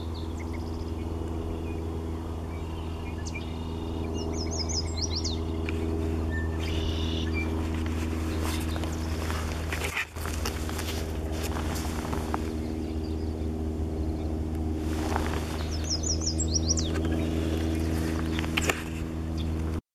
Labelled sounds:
American Yellow Warbler (Setophaga aestiva)
- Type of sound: song